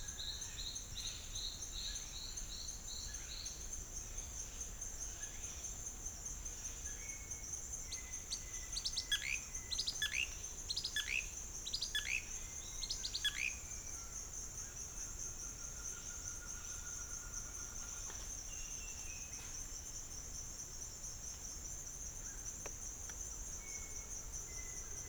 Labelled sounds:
Blue-crowned Manakin (Lepidothrix coronata)
- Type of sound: song